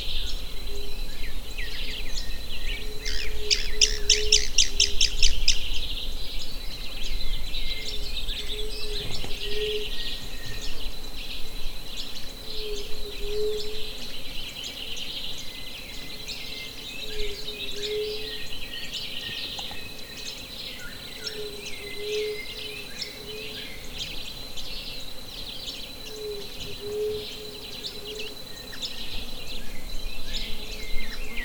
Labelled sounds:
Sclater's Tyrannulet (Phyllomyias sclateri)
- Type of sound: calls